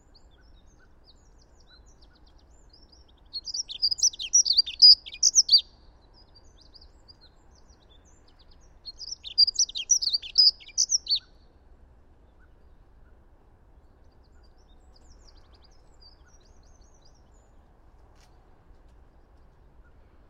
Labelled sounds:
Dunnock (Prunella modularis)
- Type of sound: song